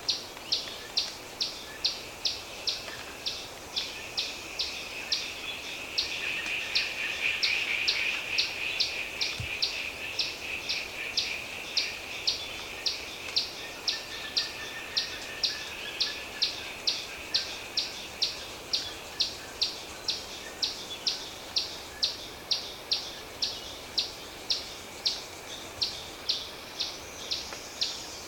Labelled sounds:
Common Bush Tanager (Chlorospingus flavopectus)